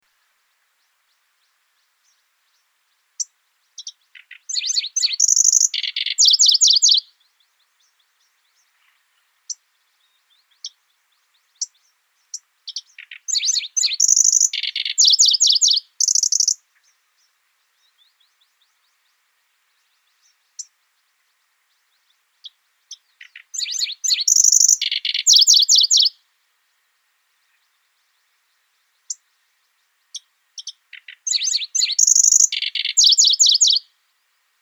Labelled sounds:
Pallas's Grasshopper Warbler (Helopsaltes certhiola)
- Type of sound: song
- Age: adult
- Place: Wudaogou, Chongli, Zhangjiakou, China
- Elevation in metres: 2000
- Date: 2023-07-01 5:10
- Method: in the hand